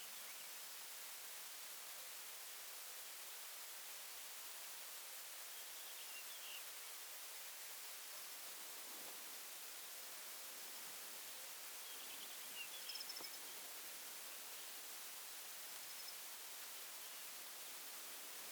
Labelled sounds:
Common Rock Thrush (Monticola saxatilis)
- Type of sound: song